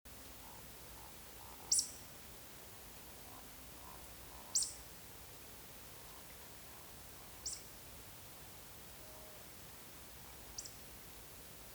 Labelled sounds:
Eurasian Woodcock (Scolopax rusticola)
- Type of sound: song
- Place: Clonberton, Meath, County Meath, Ireland
- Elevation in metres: 30
- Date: 2022-04-27 22:00
- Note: *Bird recorded in raised bog area with surrounding tree cover *Roding